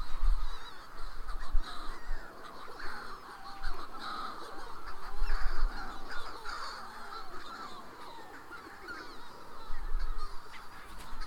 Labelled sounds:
Manx Shearwater (Puffinus puffinus)